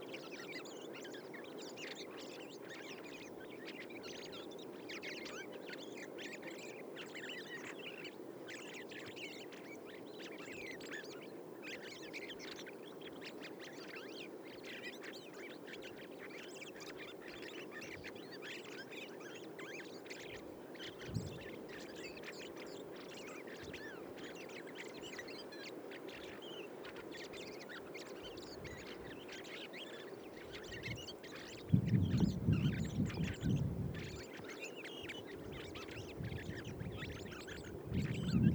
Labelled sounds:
Fieldfare (Turdus pilaris)